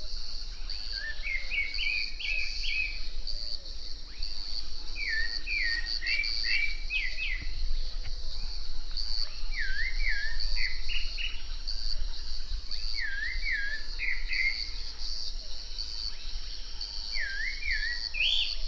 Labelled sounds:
Pale-breasted Thrush (Turdus leucomelas)